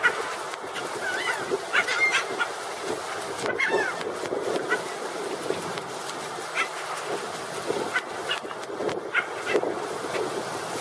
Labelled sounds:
Black Skimmer (Rynchops niger)
- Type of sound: flight call
- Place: South Padre Island, Cameron County, Texas, United States
- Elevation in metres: 0
- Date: 2015-01-27 14:00
- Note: Amplification and a high pass filter used. Flock of skimmers and gulls on mudflats by nature center boardwalks